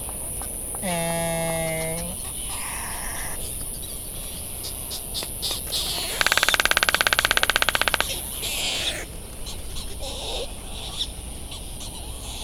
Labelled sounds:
Bonin Petrel (Pterodroma hypoleuca)